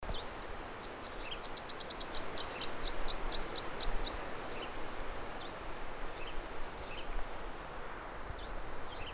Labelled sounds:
Rufous-capped Warbler (Basileuterus rufifrons)
- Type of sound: song
- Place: Miller Canyon, Cochise County, Arizona, United States
- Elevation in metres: 1800
- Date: 2017-08-19 10:00
- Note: Only one RCWA phrase, but it is strong; loud HUVI being annoying